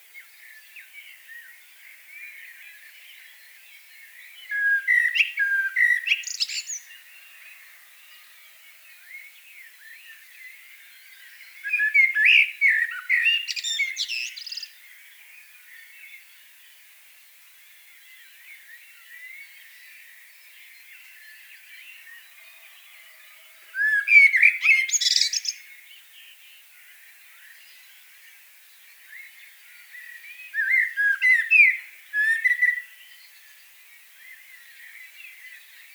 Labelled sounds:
Common Blackbird (Turdus merula)